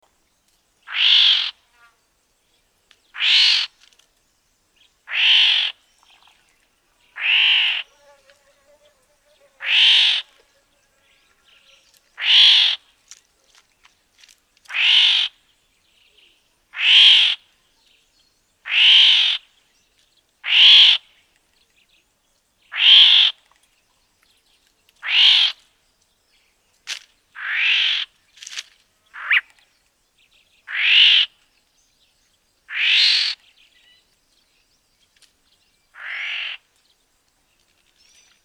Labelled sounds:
Black-crowned Tchagra (Tchagra senegalus)
- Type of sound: call
- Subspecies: habessinicus
- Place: Gambela, Dembidolo Road, Ethiopia
- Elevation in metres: 550
- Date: 2014-12-15 07:20